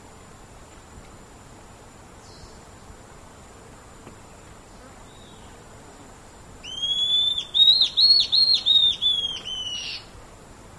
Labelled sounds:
Hairy-crested Antbird (Rhegmatorhina melanosticta)
- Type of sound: song